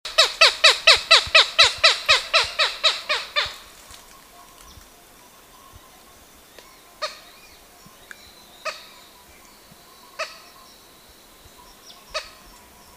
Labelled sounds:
Bicolored Hawk (Accipiter bicolor)
- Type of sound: canto de voo
- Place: Reservas legais/Brandão, Cuite-PB, Paraíba, Brazil
- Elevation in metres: 450
- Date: 2014-05-02 06:00